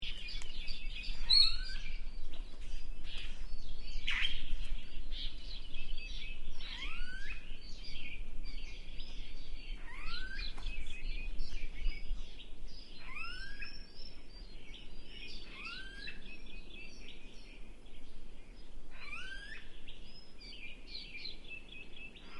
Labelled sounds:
Smooth-billed Ani (Crotophaga ani)
- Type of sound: call
- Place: Camino a Bahia Tortuga, Puerto Ayora, Santa Cruz, Galapagos, Ecuador
- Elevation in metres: 30
- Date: 2011-04-03 07:21
- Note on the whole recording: Whines and churrs. Bird was about 10 m away, in thick vegetation amid Opuntia overlooking a shallow ravine